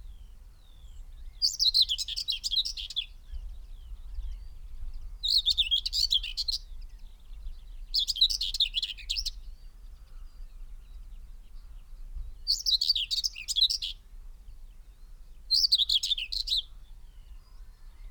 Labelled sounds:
Common Whitethroat (Curruca communis)
- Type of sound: song